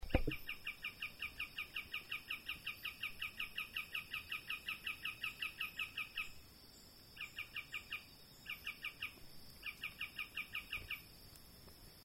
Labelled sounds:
Magdalena Tapaculo (Scytalopus rodriguezi)
- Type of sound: song
- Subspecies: yariguiorum
- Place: RNA Reinita Cielo Azul, San Vicente de Chucuri, Santander, Colombia
- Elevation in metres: 1850
- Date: 2013-06-18 15:00